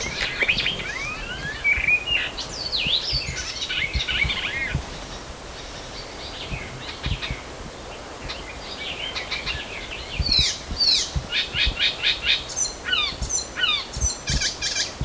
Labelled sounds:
Icterine Warbler (Hippolais icterina)
- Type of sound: song
- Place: Gedser, Frisenfelt pond, Denmark
- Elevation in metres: 4
- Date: 2014-06-02 03:58